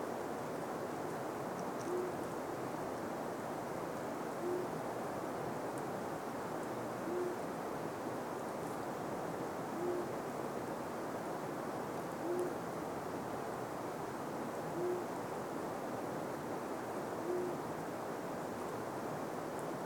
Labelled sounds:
Long-eared Owl (Asio otus)
- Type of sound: song